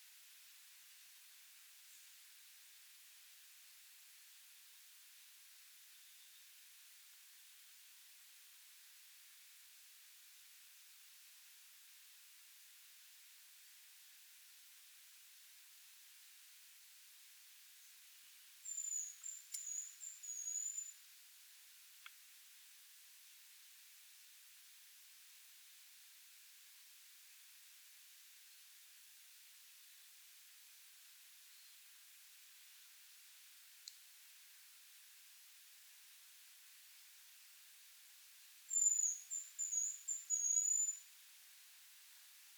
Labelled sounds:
Hazel Grouse (Tetrastes bonasia)
- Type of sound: song